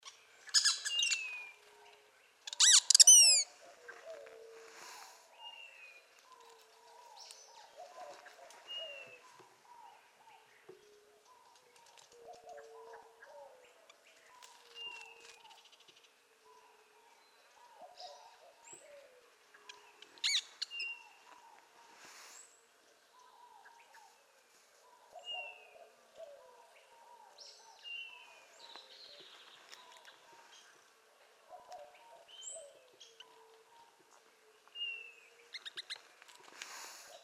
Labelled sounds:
Rose-throated Becard (Pachyramphus aglaiae)
- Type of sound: call
- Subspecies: albiventris
- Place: Cañón Cieneguilla, Alamos, Sonora, MX, Mexico
- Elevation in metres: 400
- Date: 2018-05-14 06:28